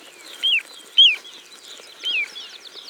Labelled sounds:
Little Ringed Plover (Charadrius dubius)
- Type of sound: alarm call
- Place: Torma Lake, Buryatia, Russian Federation
- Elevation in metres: 550
- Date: 2019-06-24 10:30